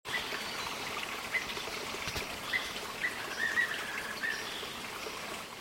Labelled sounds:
Grey-headed Piprites (Piprites griseiceps)
- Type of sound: song
- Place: Valle Waraská, Honduras
- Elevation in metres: 600
- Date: 2019-03-28 10:30